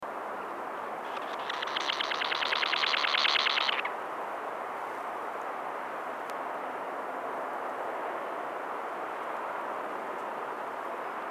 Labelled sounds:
Semipalmated Sandpiper (Calidris pusilla)
- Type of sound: flight call
- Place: Safety Sound, Nome Census Area, Alaska, United States
- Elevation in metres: 0
- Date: 2015-05-31 16:21